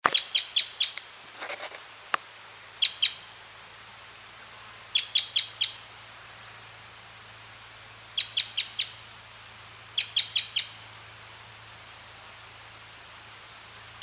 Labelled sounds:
Cassia Crossbill (Loxia sinesciuris)
- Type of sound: call
- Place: Upper Porcupine Springs Campground, Cassia Co., Idaho, United States
- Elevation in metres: 2100
- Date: 2017-07-21 08:30
- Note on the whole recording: About 50ft away atop a Lodgepole pine, foraging with a few other crossbills, two of whom were banded. Based on location and comparison to other recordings these birds appeared to be members of the newly minted (ca. 2017) Cassia Crossbill species. An ATV can be heard in the background towards the end of the recording